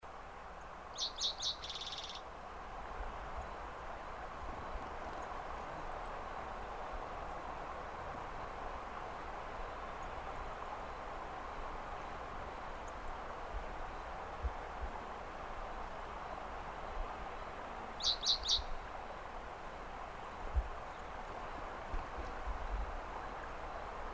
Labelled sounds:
Spotted Towhee (Pipilo maculatus)
- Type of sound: song
- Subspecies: falcinellus
- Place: Haiwee Creek, Inyo County, United States
- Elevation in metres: 1600
- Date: 1995-06-25 07:00